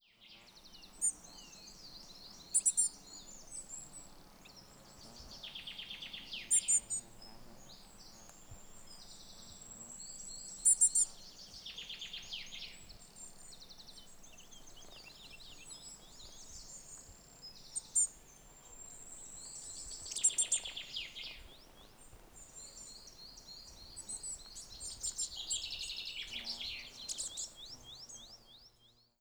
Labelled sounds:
Coal Tit (Periparus ater)
- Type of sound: call
- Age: juvenile
- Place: Comarca Vaqueira (near La Corcolina), Asturias, Principado de Asturias, Spain
- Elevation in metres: 850
- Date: 2023-06-01 07:30
- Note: Family with 4 juveniles